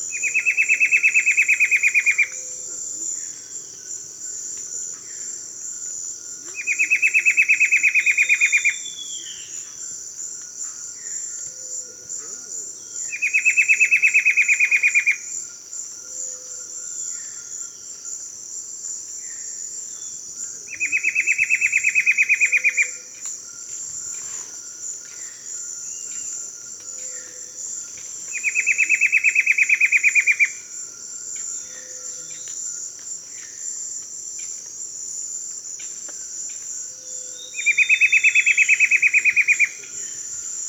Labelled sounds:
Tapajos Fire-eye (Pyriglena similis)
- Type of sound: song